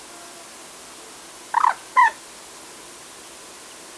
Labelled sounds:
Common Moorhen (Gallinula chloropus)
- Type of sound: call
- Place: Diaccia Botrona marsh, Castiglione della Pescaia, Italy
- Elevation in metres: 0
- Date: 2013-12-10 16:30
- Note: bird cached in a reedbed of a ditch